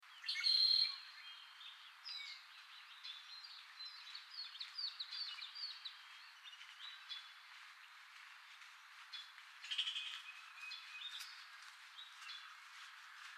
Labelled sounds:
Red-winged Blackbird (Agelaius phoeniceus)
- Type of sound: call, song
- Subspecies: nyaritensis
- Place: Parque Ecologico Metropolitano, Tepic, Nayarit, Mexico
- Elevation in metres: 900
- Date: 2019-04-25 07:13
- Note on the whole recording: different from any recorded before